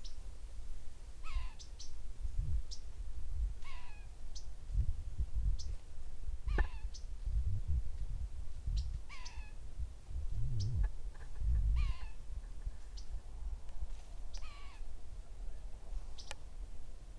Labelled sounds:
Red-naped Sapsucker (Sphyrapicus nuchalis)
- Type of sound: alarm call